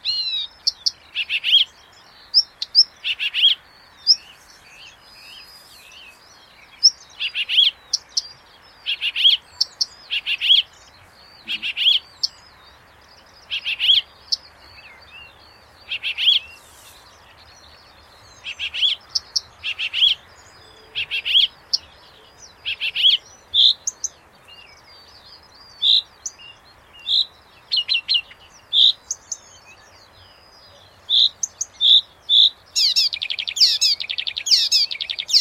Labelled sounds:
Blyth's Reed Warbler (Acrocephalus dumetorum)
- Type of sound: song